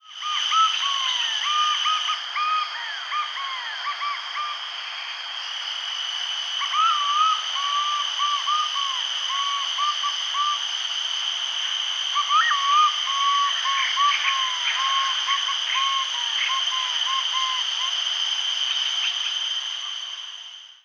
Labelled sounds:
Cinnamon-headed Green Pigeon (Treron fulvicollis)
- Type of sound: song
- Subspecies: fulvicollis
- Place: Singapore
- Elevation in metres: 0
- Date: 2020-11-26 09:30